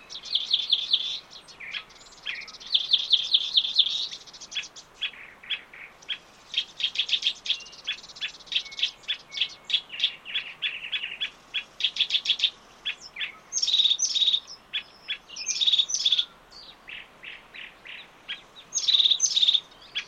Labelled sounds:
Blyth's Reed Warbler (Acrocephalus dumetorum)
- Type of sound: song